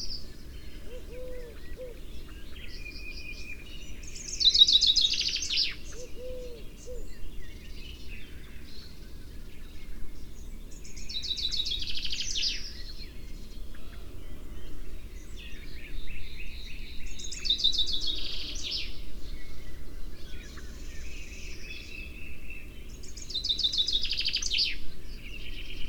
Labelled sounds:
Common Chaffinch (Fringilla coelebs)
- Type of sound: song